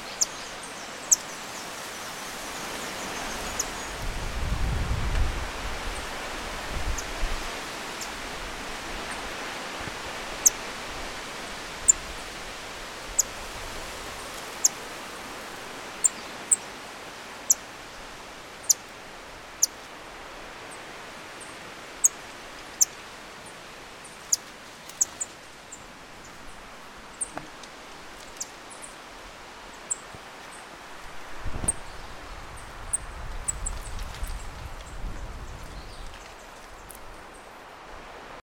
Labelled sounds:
Speckled Tanager (Ixothraupis guttata)
- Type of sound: call